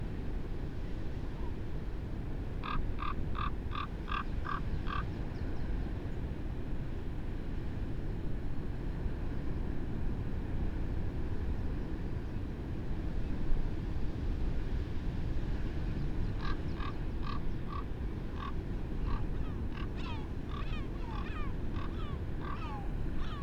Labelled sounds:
Northern Raven (Corvus corax)
- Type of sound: flight call
- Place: Skokholm Island, Pembrokeshire, Wales, United Kingdom
- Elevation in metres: 30
- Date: 2016-05-18 08:06